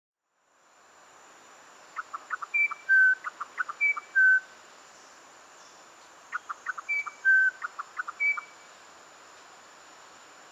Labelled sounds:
Song Wren (Cyphorhinus phaeocephalus)
- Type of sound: song
- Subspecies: lawrencii
- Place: Cerro Azul area, Panama
- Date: 2015-02-23 16:00